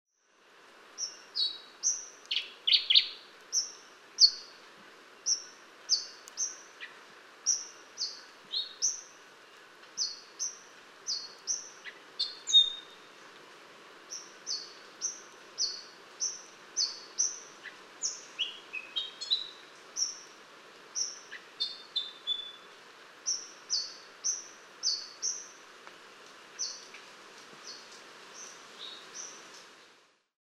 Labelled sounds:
White-tailed Crested Flycatcher (Elminia albonotata)
- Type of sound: song
- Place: Mutinondo Wilderness area, Northern Province, Zambia
- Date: 2016-09-14 08:00